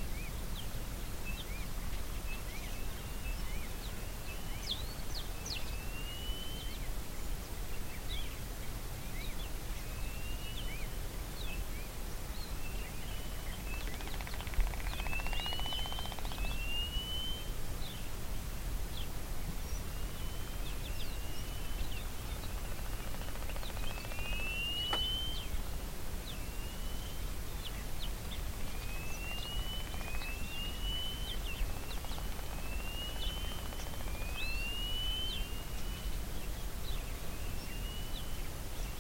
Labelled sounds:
Eastern Clapper Lark (Mirafra fasciolata)
- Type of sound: call